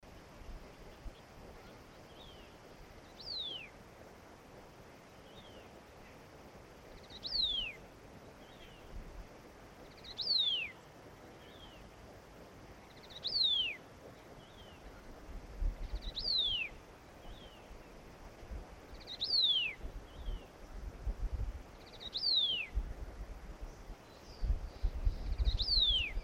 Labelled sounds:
Streaked Laughingthrush (Trochalopteron lineatum)
- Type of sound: call, song
- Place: Chaafi, Nainital, Uttarakhand, India
- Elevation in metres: 1300
- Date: 2017-11-25 08:00